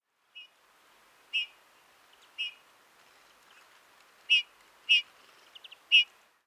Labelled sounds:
Eurasian Bullfinch (Pyrrhula pyrrhula)
- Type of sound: call
- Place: Tartu, Tartu City, Tartu maakond, Estonia
- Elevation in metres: 70
- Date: 2021-01-07 08:30
- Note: Harmonic hyyt calls. HPF, NR